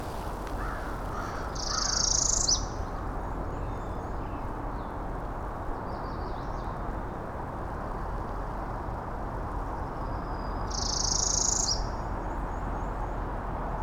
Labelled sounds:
Northern Parula (Setophaga americana)
- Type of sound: song
- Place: Halifax, Halifax Regional Municipality, Nova Scotia, Canada
- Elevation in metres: 70
- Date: 2015-05-24 08:30